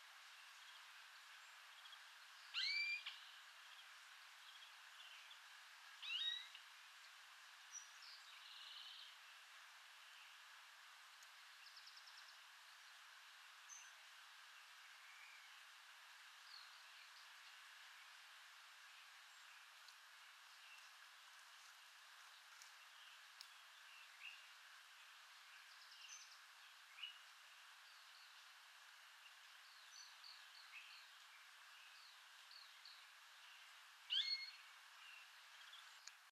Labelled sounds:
Eared Quetzal (Euptilotis neoxenus)
- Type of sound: call